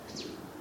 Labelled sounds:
Marsh Tit (Poecile palustris)
- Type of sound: call
- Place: Brenna, Provincia di Como, Lombardia, Italy
- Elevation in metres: 280
- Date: 2016-12-30 11:49
- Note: I removed background noise, by using Audacity: "Noise Removal"